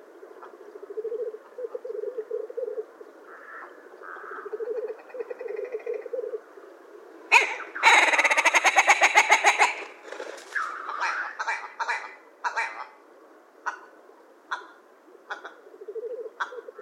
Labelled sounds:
Black Grouse (Lyrurus tetrix)